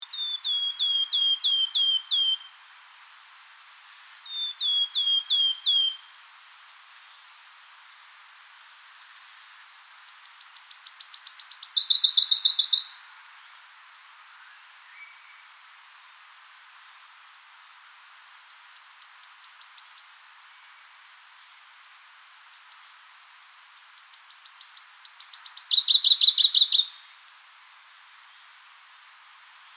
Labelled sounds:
Wood Warbler (Phylloscopus sibilatrix)
- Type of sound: song
- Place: Enschede, Enschede, Overijssel, Netherlands
- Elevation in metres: 30
- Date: 2013-05-24 16:00